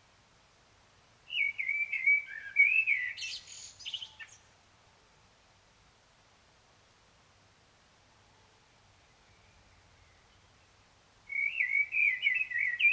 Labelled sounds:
Common Blackbird (Turdus merula)
- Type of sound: song